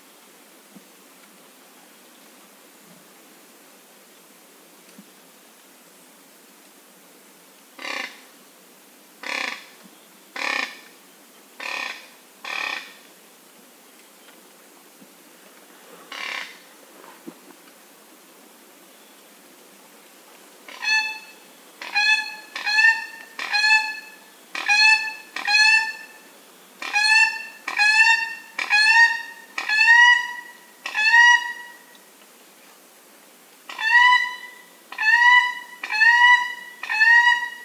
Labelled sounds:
Plate-billed Mountain Toucan (Andigena laminirostris)